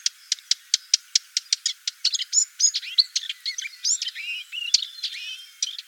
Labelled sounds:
Eastern Subalpine Warbler (Curruca cantillans)
- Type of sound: call, song
- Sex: male
- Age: adult
- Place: Aix-en-Provence, Bouches-du-Rhône, Provence-Alpes-Côte d'Azur, France
- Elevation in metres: 160
- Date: 2020-05-23 08:00
- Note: Bass cut 1600 Hz